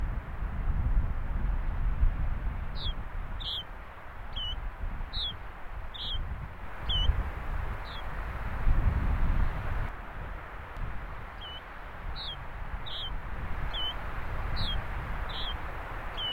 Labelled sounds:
Yellow-bridled Finch (Melanodera xanthogramma)
- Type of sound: song
- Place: Tierra del Fuego, Ushuaia, Glaciar Martial, Argentina
- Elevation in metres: 500
- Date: 2008-11-26 10:00